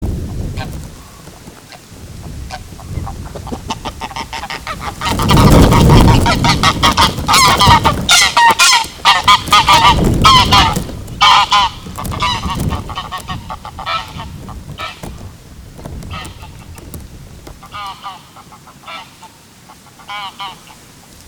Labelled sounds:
Greylag Goose (Anser anser)
- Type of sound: flight call
- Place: Priyutnoye, Priyutnenskiy rayon, Respublika Kalmykiya, Russian Federation
- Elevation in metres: 20
- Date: 2017-04-13 23:00